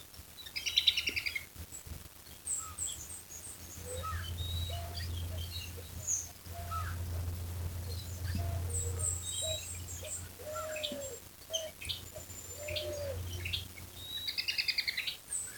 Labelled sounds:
Black-capped Antwren (Herpsilochmus atricapillus)
- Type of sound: call
- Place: Araraquara, São Paulo, Brazil
- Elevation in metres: 650
- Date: 2020-06-08 17:28
- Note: I couldn't identify which species sings at the beginning and at 14 seconds. Recorded in a place with secondary vegetation ("capoeira")